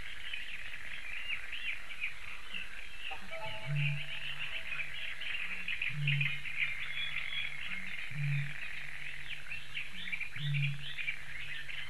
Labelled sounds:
Whooper Swan (Cygnus cygnus)
- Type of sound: call